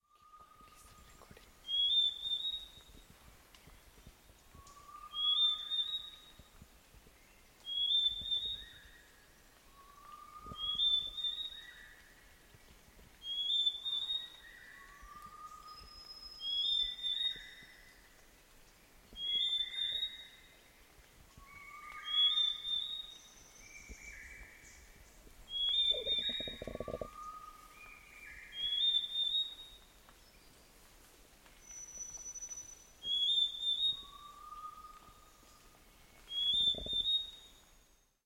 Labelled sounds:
Large Niltava (Niltava grandis)
- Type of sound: song
- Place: Above Bompu Camp Eagles Nest, India
- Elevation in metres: 2200
- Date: 2015-04-02 09:00
- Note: Male singing from forest by track using low perches in undergrowth. Very close